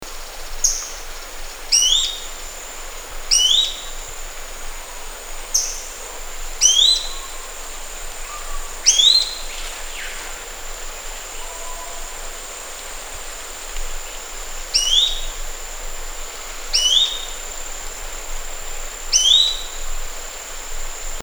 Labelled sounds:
Grey-crowned Flatbill (Tolmomyias poliocephalus)
- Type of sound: canto
- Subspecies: sclateri
- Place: Abunã - Transecto 09 - ME, Porto Velho-RO, Rondônia, Brazil
- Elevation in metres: 140
- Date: 2015-11-04 10:15
- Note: remarks:CONFIRMAR; habitat:Amazônia - Terra Firme; recorder:Sony PCM-M10; microphone:Sennheiser ME-066; volume setting:7.; weather:Ensolarado